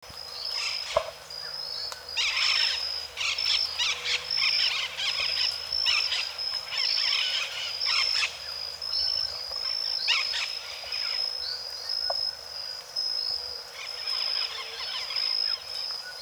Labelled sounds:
Blue-crowned Parakeet (Thectocercus acuticaudatus)
- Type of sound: flight call
- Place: Ananás, Tocantins, Brazil
- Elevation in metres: 200
- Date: 2019-02-22 05:30